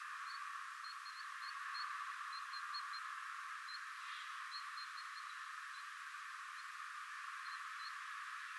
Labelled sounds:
Common Sandpiper (Actitis hypoleucos)
- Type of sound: chatter calls, nocturnal flight call
- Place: Arrondissement de Caen (near Feuguerolles-Bully), Calvados, Normandie, France
- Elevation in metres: 60
- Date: 2022-08-18 05:41